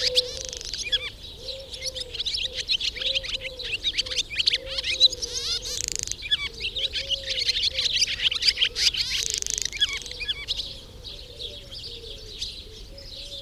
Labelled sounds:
Barn Swallow (Hirundo rustica)